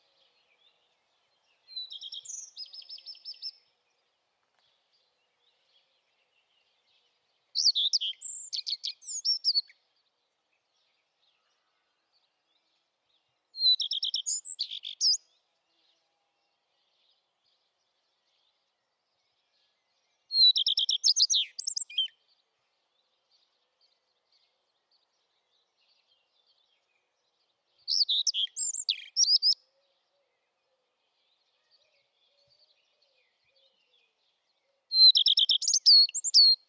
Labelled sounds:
Common Redstart (Phoenicurus phoenicurus)
- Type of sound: song
- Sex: male
- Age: adult
- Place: Arrondissement de Montbard (near Chassey), Côte-d'Or, Bourgogne-Franche-Comté, France
- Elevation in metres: 320
- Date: 2023-06-16 09:30
- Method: in the hand